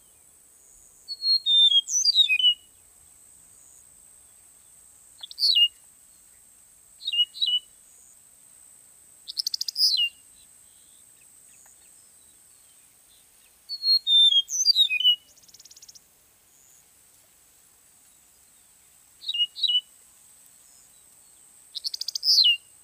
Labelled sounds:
Eastern Meadowlark (Sturnella magna)